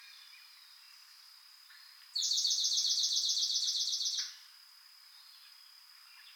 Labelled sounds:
Chipping Sparrow (Spizella passerina)
- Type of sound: song
- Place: Great SWamp NWR, Morris County, New Jersey, United States
- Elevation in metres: 70
- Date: 2022-06-03 08:00